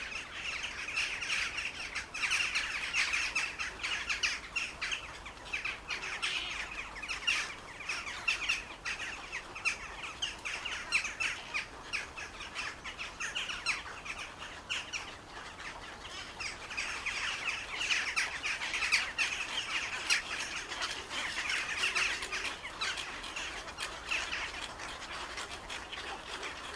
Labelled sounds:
Western Jackdaw (Coloeus monedula)
- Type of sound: call